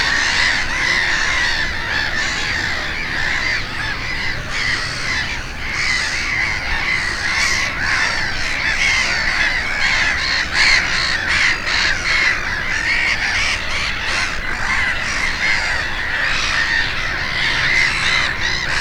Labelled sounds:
Black-headed Gull (Chroicocephalus ridibundus)
- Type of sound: call